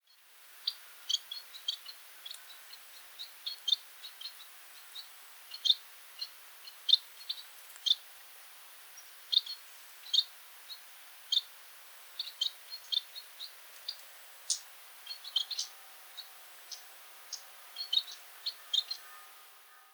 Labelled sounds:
White-rumped Munia (Lonchura striata)
- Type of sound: call
- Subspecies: acuticauda
- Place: Houay Nhang, Dongmakkhai, Vientiane Prefecture, Laos
- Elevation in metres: 190
- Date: 2022-02-13 07:45